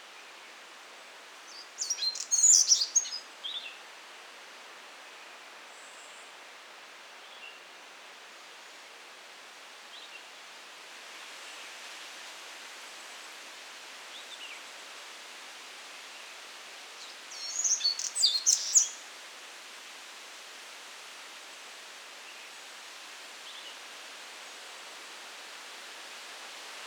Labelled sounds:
Reunion Stonechat (Saxicola tectes)
- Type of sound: song